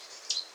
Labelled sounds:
European Pied Flycatcher (Ficedula hypoleuca)
- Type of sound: call
- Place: Ouessant, Finistère, Bretagne, France
- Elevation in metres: 20
- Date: 2020-08-16 09:00